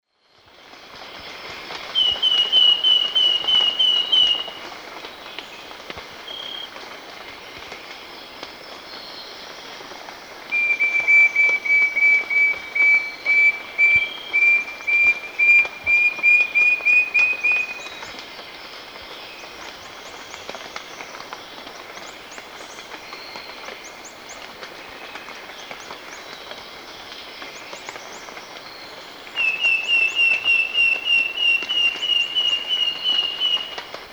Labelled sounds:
Wing-banded Wren (Microcerculus bambla)
- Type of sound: song
- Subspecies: albigularis
- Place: Napo: 3 km NW Guagua Sumaco, Ecuador
- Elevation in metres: 1260
- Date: 2002-03-19